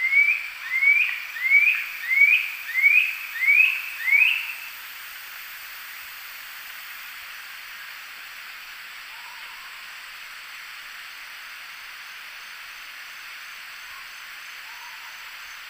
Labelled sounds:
Grey Antwren (Myrmotherula menetriesii)
- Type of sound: song